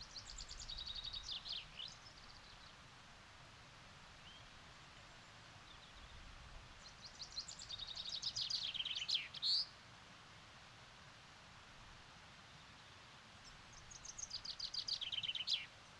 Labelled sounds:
Common Chaffinch (Fringilla coelebs)